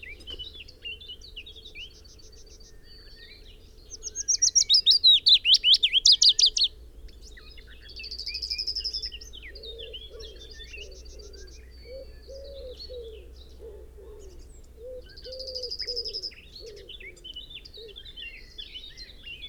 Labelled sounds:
Willow Warbler (Phylloscopus trochilus)
- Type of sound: song